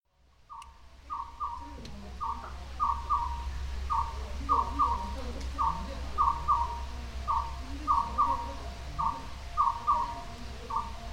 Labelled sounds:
Oriental Scops Owl (Otus sunia)
- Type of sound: song
- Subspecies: malayanus
- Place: Dongzhai Nature Reserve, Henan Province, China
- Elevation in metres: 180
- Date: 2017-04-30 20:30